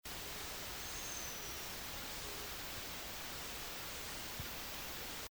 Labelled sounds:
White-whiskered Puffbird (Malacoptila panamensis)
- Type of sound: song
- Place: Rio Bravo Research Area, Orange Walk Dist., Belize
- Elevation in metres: 100
- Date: 1994-03-06
- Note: One song. Poor quality